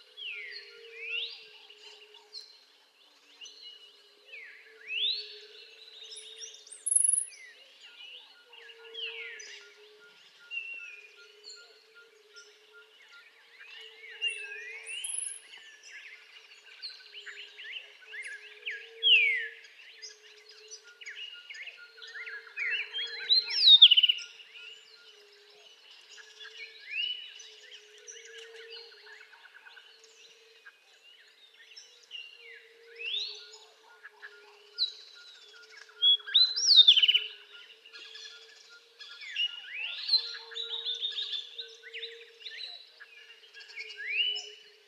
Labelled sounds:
Happy Wren (Pheugopedius felix)